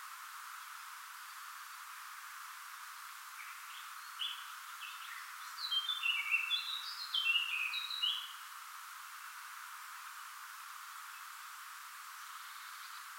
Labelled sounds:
Eurasian Blackcap (Sylvia atricapilla)
- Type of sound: song